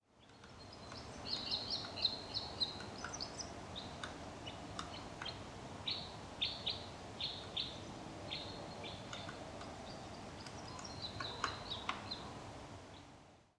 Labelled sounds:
Red Crossbill (Loxia curvirostra)
- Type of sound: flight call, song
- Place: Innertavle östra, Umeå Municipality, Västerbottens län, Sweden
- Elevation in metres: 20
- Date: 2021-03-14 08:00